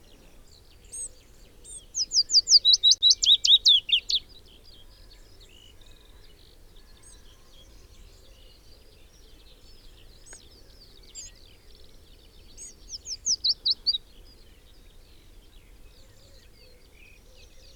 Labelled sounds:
Willow Warbler (Phylloscopus trochilus)
- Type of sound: call, song
- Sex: male
- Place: Ryedale District (near Helperthorpe), North Yorkshire, England, United Kingdom
- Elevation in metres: 80
- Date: 2012-06-10 05:00